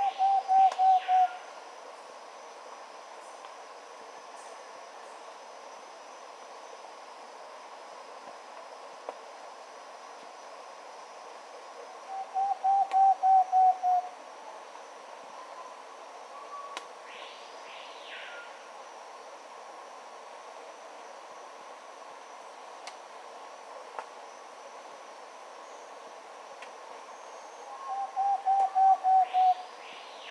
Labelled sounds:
Thrush-like Antpitta (Myrmothera campanisona)
- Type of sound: song